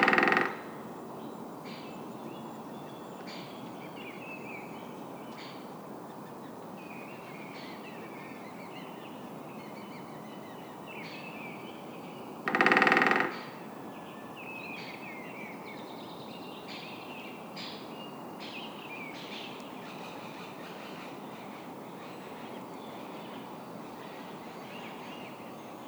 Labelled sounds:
Great Spotted Woodpecker (Dendrocopos major)